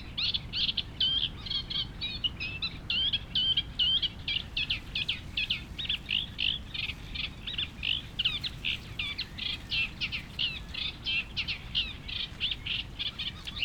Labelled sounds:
Eurasian Reed Warbler (Acrocephalus scirpaceus)
- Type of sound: song